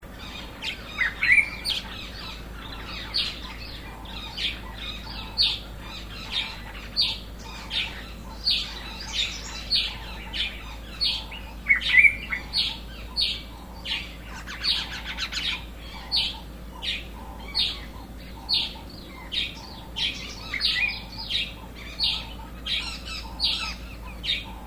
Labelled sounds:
Southern Grey-headed Sparrow (Passer diffusus)
- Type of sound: call
- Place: Hoedspruit, South Africa
- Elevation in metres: 523
- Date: 2009-01-22 07:00